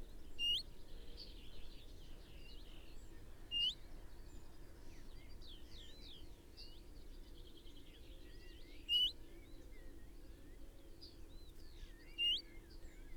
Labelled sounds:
Willow Warbler (Phylloscopus trochilus)
- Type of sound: call